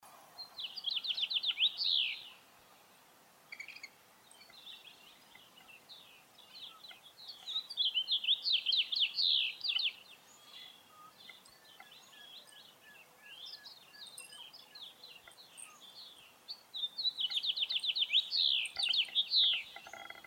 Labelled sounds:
House Finch (Haemorhous mexicanus)
- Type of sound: song
- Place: Bear Creek, Oakland County, Michigan, United States
- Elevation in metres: 300
- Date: 2016-03-19 11:00